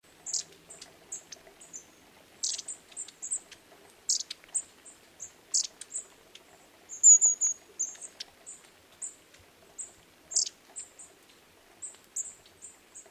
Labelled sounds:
Long-tailed Tit (Aegithalos caudatus)
- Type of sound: call (before chinging place)
- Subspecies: caudatus
- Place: Stawy w Pieszowoli, Poland
- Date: 2009-12-25 15:00
- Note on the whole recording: Call of flock, typical call mixed with characteristic, long range communication sylabs (e.g. 7 sec.) birds on upper elevated parts of tress finally changing place in long distance flight